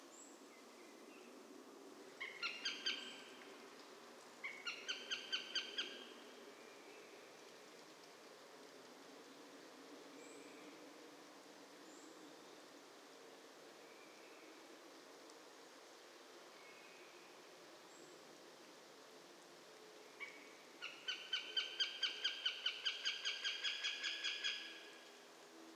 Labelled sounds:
Northern Goshawk (Accipiter gentilis)
- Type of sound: flight call, song
- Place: Gazeran, Yvelines, Île-de-France, France
- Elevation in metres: 180
- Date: 2021-01-30 09:00